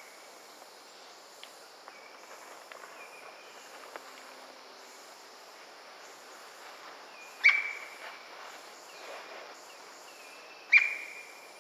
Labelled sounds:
Greater Yellownape (Chrysophlegma flavinucha)
- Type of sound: call